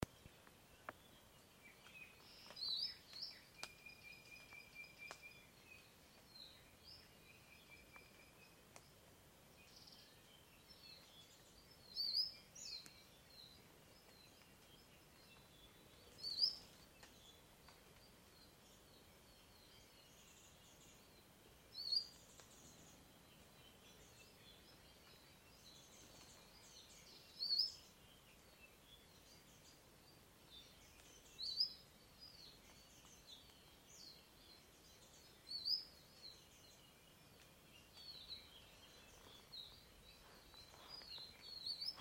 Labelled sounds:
Anianiau (Magumma parva)
- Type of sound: call
- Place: Alaka'i Swamp trail, Kaua'i, Hawaii, United States
- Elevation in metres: 1100
- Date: 2015-01-10 09:00